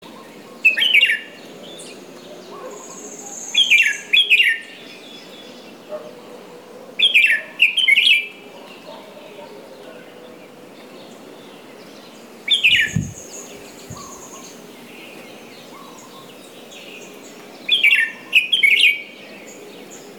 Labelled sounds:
Red-whiskered Bulbul (Pycnonotus jocosus)
- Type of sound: call, song
- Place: Curepipe, Plaines Wilhems, Mauritius
- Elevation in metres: 600
- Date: 2014-12-09 08:00